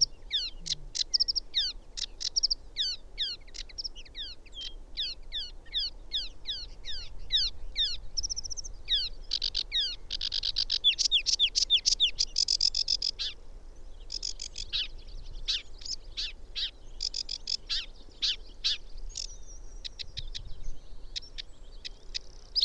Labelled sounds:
Sedge Warbler (Acrocephalus schoenobaenus)